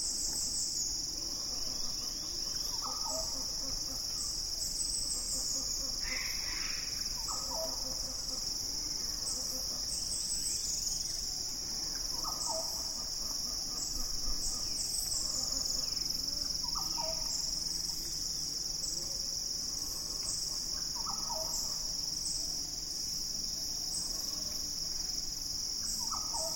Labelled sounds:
Dusky-brown Oriole (Oriolus phaeochromus)
- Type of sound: song